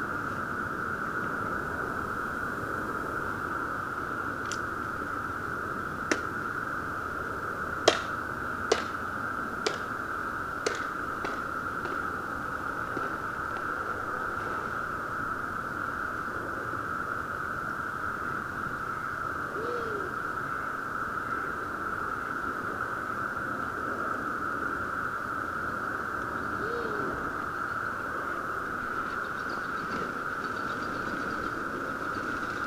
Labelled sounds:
Long-eared Owl (Asio otus)